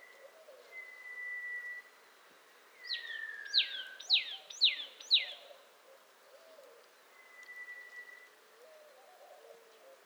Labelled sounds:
Montezuma Quail (Cyrtonyx montezumae)
- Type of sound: duet